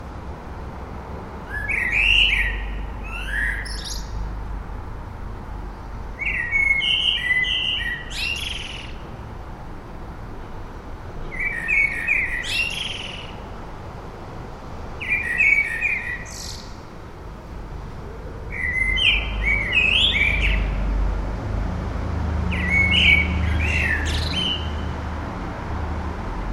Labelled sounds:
Common Blackbird (Turdus merula)
- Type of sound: song
- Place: Villeurbanne, Rhône, Auvergne-Rhône-Alpes, France
- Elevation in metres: 180
- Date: 2017-02-21 06:00